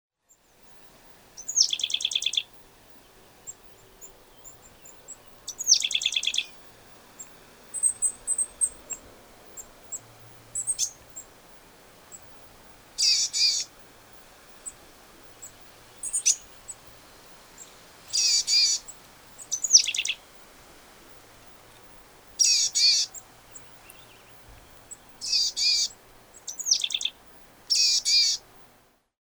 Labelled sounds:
Boreal Chickadee (Poecile hudsonicus)
- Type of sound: call
- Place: Chase Brook Bridge, North Maine Woods, Aroostook Co., Maine, United States
- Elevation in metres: 224
- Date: 2010-05-11 7:30